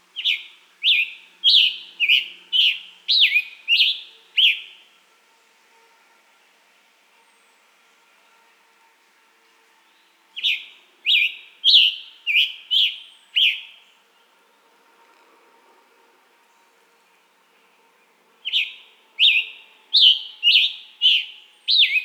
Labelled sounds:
Scarlet Tanager (Piranga olivacea)